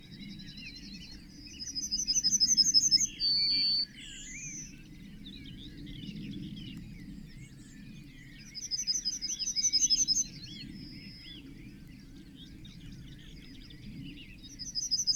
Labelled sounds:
Yellowhammer (Emberiza citrinella)
- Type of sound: song
- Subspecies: citrinella
- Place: Ryedale District, (near Helperthorpe), North Yorkshire, England, United Kingdom
- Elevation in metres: 80
- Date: 2019-06-19 04:10